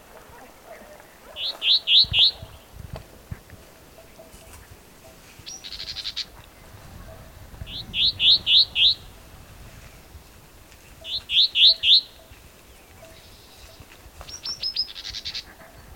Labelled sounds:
White-naped Tit (Machlolophus nuchalis)
- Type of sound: call, song
- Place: Balachod Nani, Kutch, Gujarat, India
- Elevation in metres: 130
- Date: 2012-02-17 17:00
- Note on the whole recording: Two excited birds in treetops. Phot Mahadew Forest